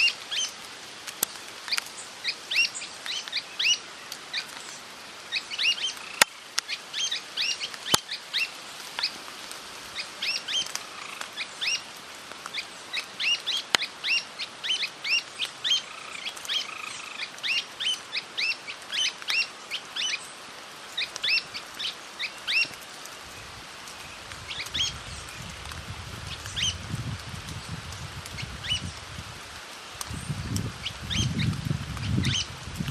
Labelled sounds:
Azara's Spinetail (Synallaxis azarae)
- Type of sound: song